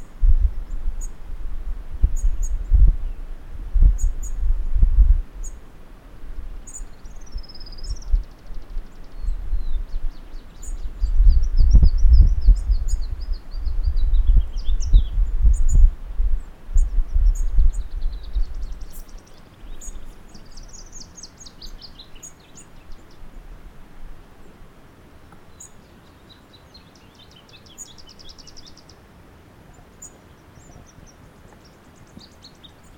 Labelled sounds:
Scarlet-tufted Sunbird (Nectarinia johnstoni)